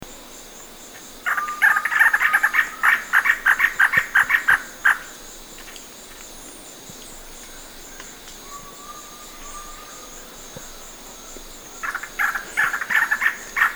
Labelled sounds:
Bananal Antbird (Cercomacra ferdinandi)
- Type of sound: canto
- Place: Reserva do Seu Luis, Couto Magalhaes-TO, Tocantins, Brazil
- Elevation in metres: 170
- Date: 2016-03-07 15:55
- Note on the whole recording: remarks:Macho e fêmea; habitat:Transição (amaz./cerr.) - Mata Ciliar; recorder:Sony PCM-M10; microphone:Sennheiser ME-066; volume setting:6.; weather:Ensolarado